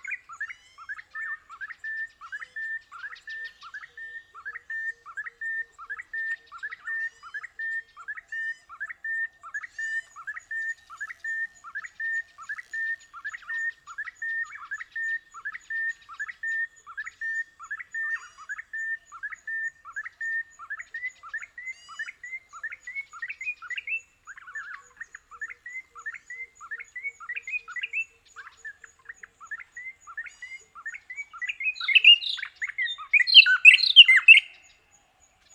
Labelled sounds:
White-browed Robin-Chat (Cossypha heuglini)
- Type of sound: song